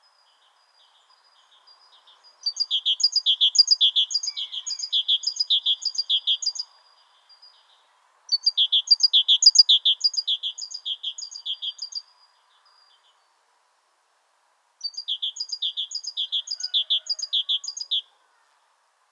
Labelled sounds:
Great Tit (Parus major)
- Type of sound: song
- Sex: male
- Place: Bonrepos, Hautes-Pyrénées, Occitanie, France
- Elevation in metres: 500
- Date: 2018-02-15 12:30
- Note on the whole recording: Parabole wildtronic + Zoom H6 High pass 600